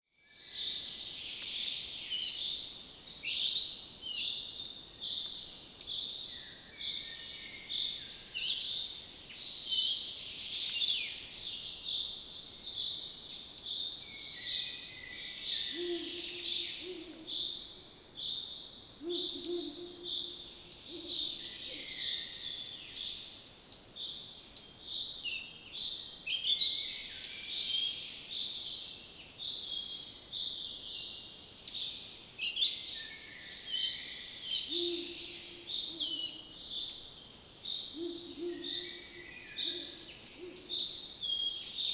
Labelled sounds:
Collared Flycatcher (Ficedula albicollis)
- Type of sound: call, song
- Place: Osii, Irshavs'kyi district, Zakarpattia Oblast, Ukraine
- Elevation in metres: 1000
- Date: 2023-05-06 06:00